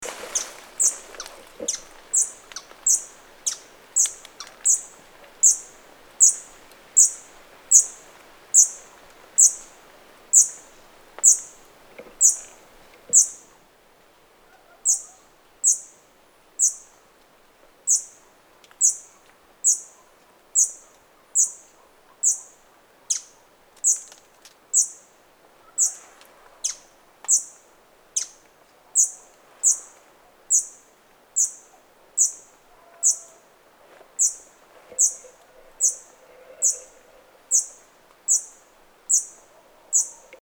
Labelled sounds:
Violet Sabrewing (Campylopterus hemileucurus)
- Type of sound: call
- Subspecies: hemileucurus
- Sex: male
- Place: Rancho San Francisco, above La Concordia, Chiapas, Mexico
- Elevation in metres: 1700
- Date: 2015-03-15 10:39